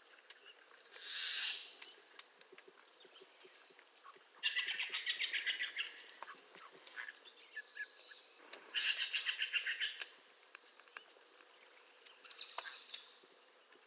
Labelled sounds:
Steller's Jay (Cyanocitta stelleri)
- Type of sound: call